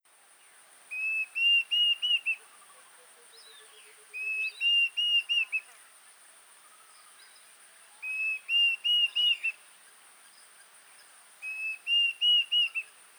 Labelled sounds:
Diederik Cuckoo (Chrysococcyx caprius)
- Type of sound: song
- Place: Nianing, Thiès, Senegal
- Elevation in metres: 10
- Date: 2018-08-04 19:30